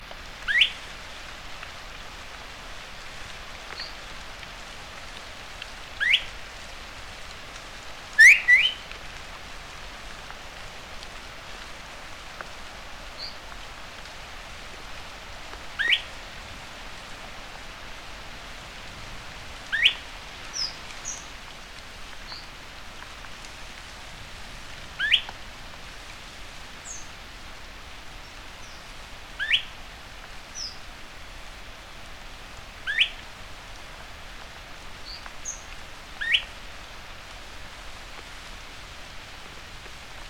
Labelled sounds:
Blue-backed Manakin (Chiroxiphia pareola)
- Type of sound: song
- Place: Carajás, Aguas Claras area, Pará, Brazil
- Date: 2005-01-18 10:00
- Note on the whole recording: ID certainty 100%. (Archiv. tape 355 side B track 18 seq. A)